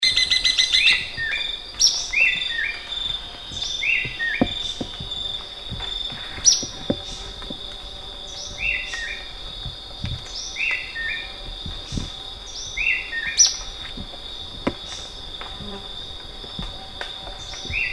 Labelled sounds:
Ornate Flycatcher (Myiotriccus ornatus)
- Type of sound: song
- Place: Parque Natural Tatama, Colombia
- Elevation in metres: 2400
- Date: 2013-03-26 16:00